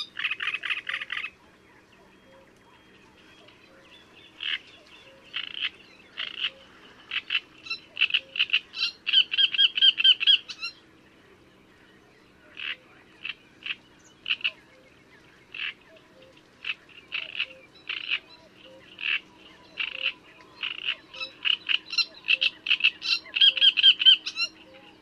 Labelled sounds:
Great Reed Warbler (Acrocephalus arundinaceus)
- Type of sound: song